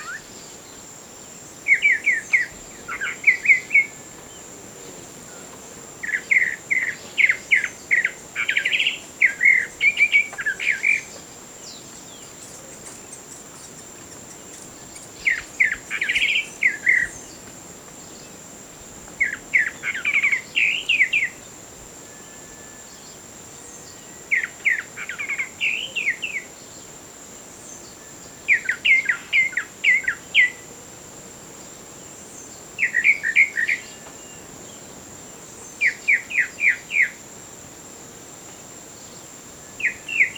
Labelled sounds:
Tropical Mockingbird (Mimus gilvus)
- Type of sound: song